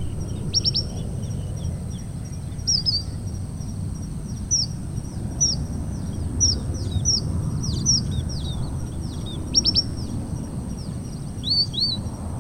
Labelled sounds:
Red Avadavat (Amandava amandava)
- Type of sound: song